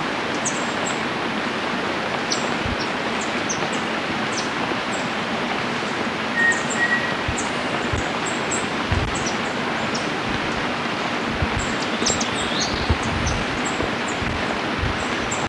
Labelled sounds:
Rufous-crested Tanager (Creurgops verticalis)
- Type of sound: call